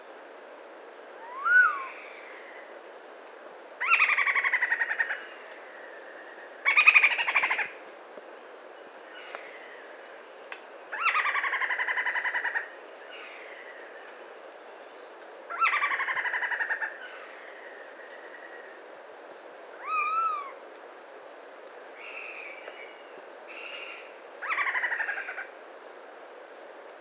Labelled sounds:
Golden-headed Quetzal (Pharomachrus auriceps)
- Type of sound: call
- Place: Pichincha: ridge between Río Mindo and Río Nambillo, 3 km SE Mindo, Ecuador
- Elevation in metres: 1600
- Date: 2022-02-03 09:00